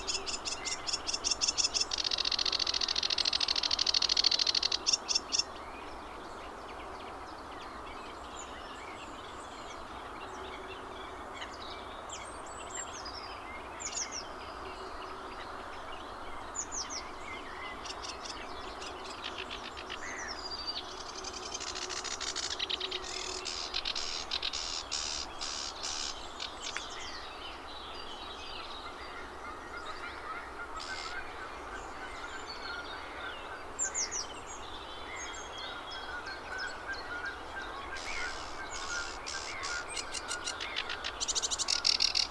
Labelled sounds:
Sedge Warbler (Acrocephalus schoenobaenus)
- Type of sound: song